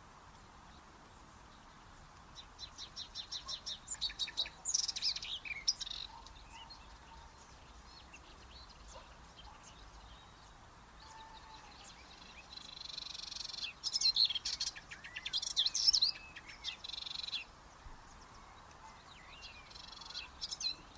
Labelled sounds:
Melodious Warbler (Hippolais polyglotta)
- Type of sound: song